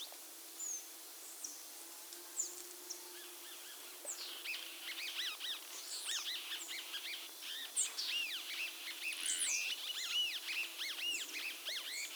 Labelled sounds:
Three-toed Jacamar (Jacamaralcyon tridactyla)
- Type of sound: song